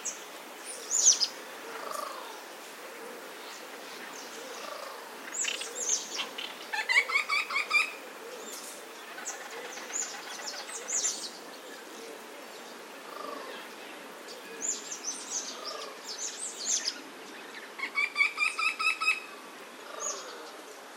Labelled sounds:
Red-throated Wryneck (Jynx ruficollis)
- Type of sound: song